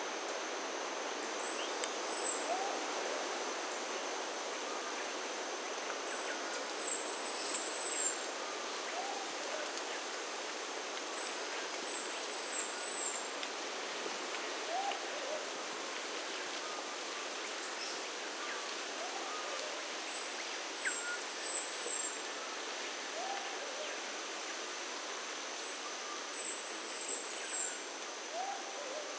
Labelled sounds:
Masked Tanager (Stilpnia nigrocincta)
- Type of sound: song
- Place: Serranía Sadiri, Madidi NP, La Paz, Bolivia
- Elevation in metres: 800
- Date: 2017-11-09 11:30